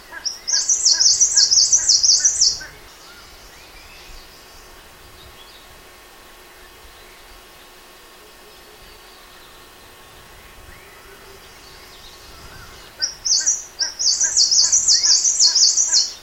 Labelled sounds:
Claudia's Leaf Warbler (Phylloscopus claudiae)
- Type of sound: song
- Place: Foping Nature Reserve, Qinling Mountains, Shaanxi, China
- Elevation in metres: 1600
- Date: 2015-05-28 15:30